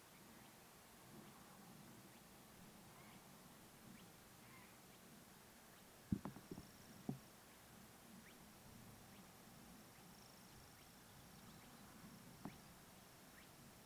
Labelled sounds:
Spotted Crake (Porzana porzana)
- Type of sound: song